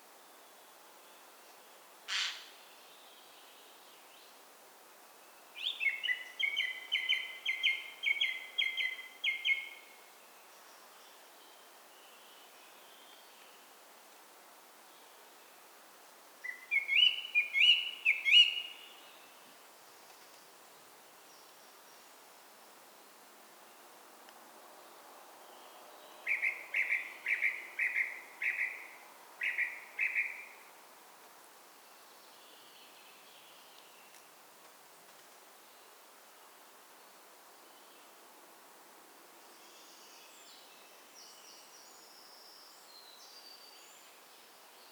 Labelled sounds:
Song Thrush (Turdus philomelos)
- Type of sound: song